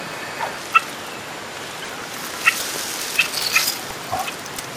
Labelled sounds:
Diademed Tanager (Stephanophorus diadematus)
- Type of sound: call
- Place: Antonina, Parana Pousada Vila Flor Sede Orninthos, Brazil
- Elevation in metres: 70
- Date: 2019-04-16 10:36